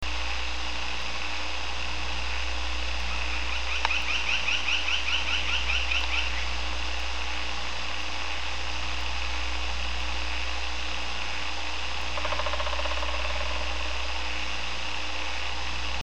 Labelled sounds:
Lineated Woodpecker (Dryocopus lineatus)
- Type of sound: song
- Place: Praia do Gamela, Sirinhaém, Pernambuco, Brazil
- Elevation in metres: 0
- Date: 2006-10-15 6:50